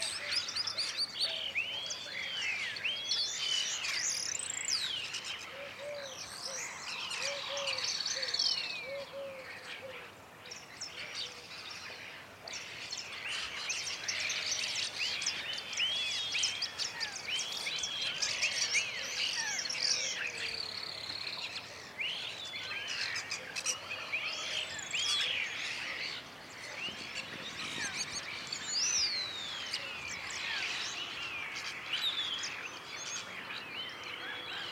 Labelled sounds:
Spotless Starling (Sturnus unicolor)
- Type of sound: call